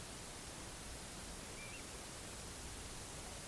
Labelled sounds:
Common Ringed Plover (Charadrius hiaticula)
- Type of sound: nocturnal flight call
- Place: Pléhédel, Côtes-d'Armor, Bretagne, France
- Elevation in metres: 90
- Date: 2023-05-16 03:30